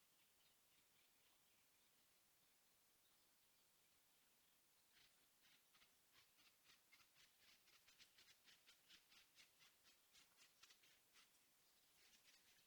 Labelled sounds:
Eurasian Reed Warbler (Acrocephalus scirpaceus)
- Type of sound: song